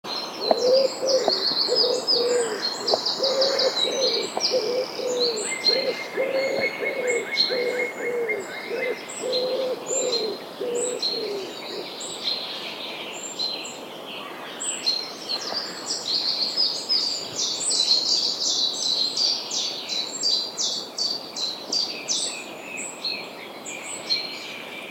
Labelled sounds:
Common Wood Pigeon (Columba palumbus)
- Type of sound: song
- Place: Augsburg, Stadtwald, Hundszwing-Geräumt, Germany
- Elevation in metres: 501
- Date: 2012-05-17
- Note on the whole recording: Bird in a conifer in mixed forest